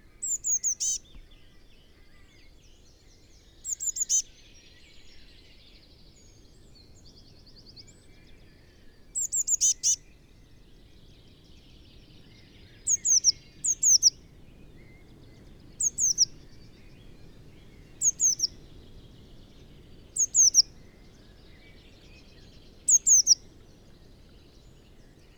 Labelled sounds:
Eurasian Blue Tit (Cyanistes caeruleus)
- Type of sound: song